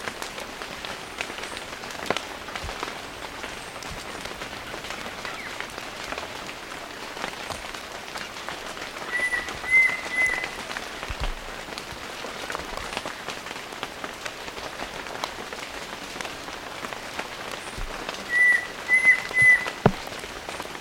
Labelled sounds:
White-bellied Antpitta (Grallaria hypoleuca)